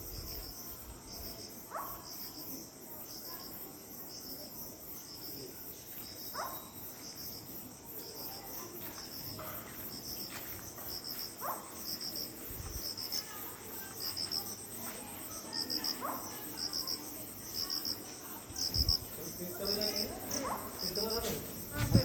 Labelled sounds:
Indian Scops Owl (Otus bakkamoena)
- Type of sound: call